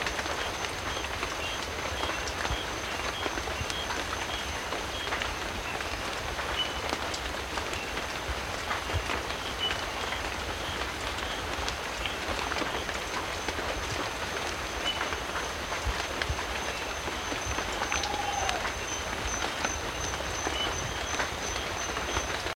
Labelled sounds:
Choco Screech Owl (Megascops centralis)
- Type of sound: song